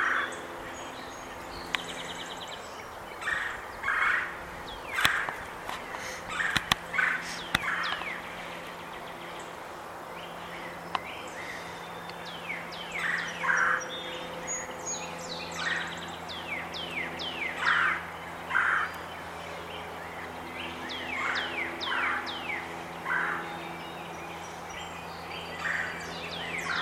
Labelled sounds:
Red-bellied Woodpecker (Melanerpes carolinus)
- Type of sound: call